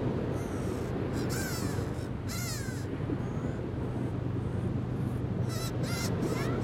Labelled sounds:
Black-headed Gull (Chroicocephalus ridibundus)
- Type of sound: call, flight call
- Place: Odes'ka city council (near Odesa), Odes'ka oblast, Ukraine
- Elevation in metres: 0
- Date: 2023-07-18 20:00